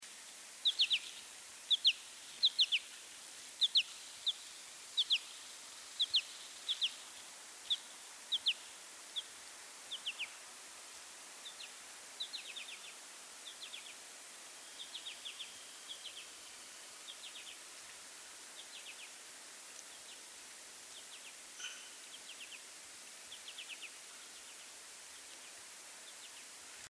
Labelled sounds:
American Goldfinch (Spinus tristis)
- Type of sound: flight call
- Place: Forest Road 152 area, off of Gunflint Trail, Superior National Forest (near Grand Marais), Cook County, Minnesota, United States
- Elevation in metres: 550
- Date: 2014-10-27 11:50
- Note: not seen in flight over the mostly evergreen forest